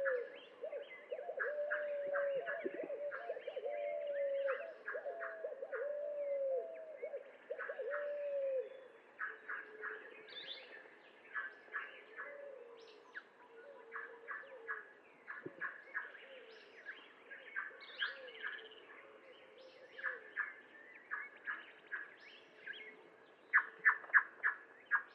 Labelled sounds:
Red-billed Pigeon (Patagioenas flavirostris)
- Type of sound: song